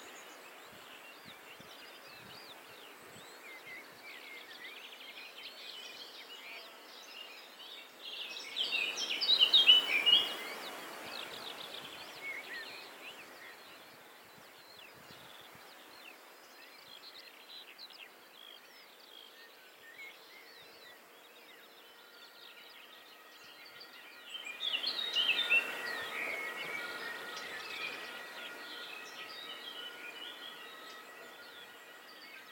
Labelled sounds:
Eurasian Skylark (Alauda arvensis)
- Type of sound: song